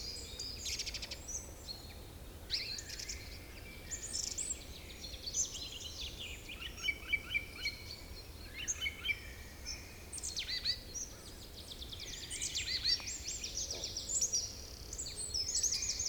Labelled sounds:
Song Thrush (Turdus philomelos)
- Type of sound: song